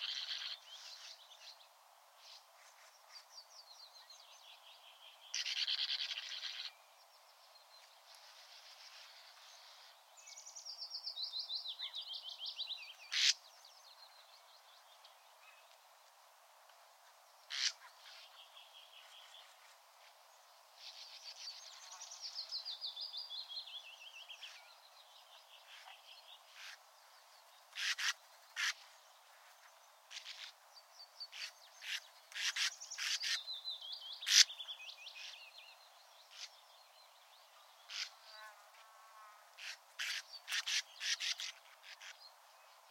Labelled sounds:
Sand Martin (Riparia riparia)